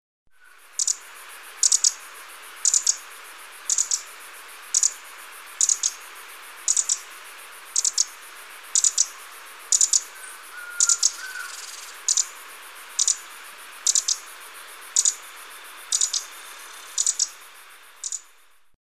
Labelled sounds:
Lesser Violetear (Colibri cyanotus)
- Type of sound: song
- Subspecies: cyanotus
- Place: Pichincha: Tandayapa ridge 3 km SSW Tandayapa, Ecuador
- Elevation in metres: 2300